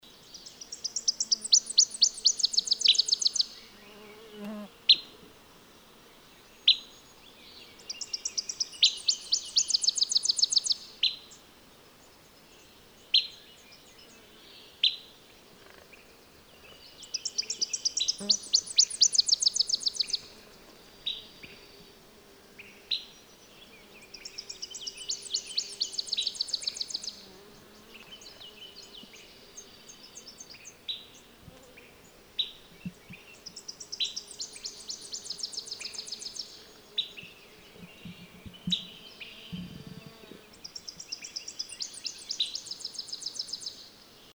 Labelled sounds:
Tennessee Warbler (Leiothlypis peregrina)
- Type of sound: song
- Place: Luyben Mainline Access Road, Liard Highway, British Columbia, Canada
- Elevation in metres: 500
- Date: 2014-06-16 05:49